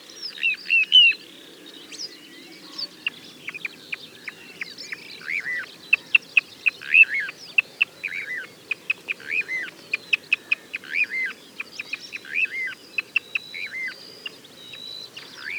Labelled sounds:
Little Ringed Plover (Charadrius dubius)
- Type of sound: call
- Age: adult
- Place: Borough of Colchester (near Great Wigborough), Essex, England, United Kingdom
- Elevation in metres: 20
- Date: 2023-05-14 06:40
- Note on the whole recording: A pair of birds on shingle adjacent to the reservoir. These were a courting pair and mating took place at about 50 seconds into the recording